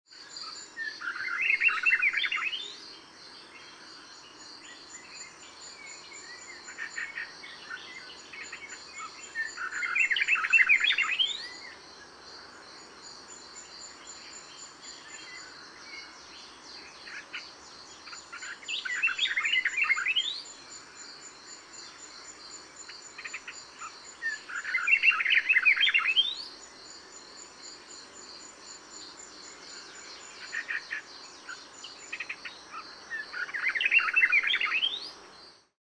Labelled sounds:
Little Greenbul (Eurillas virens)
- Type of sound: song
- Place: Abuko Nature Reserve, Gambia
- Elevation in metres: 10
- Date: 2018-06-19 6:45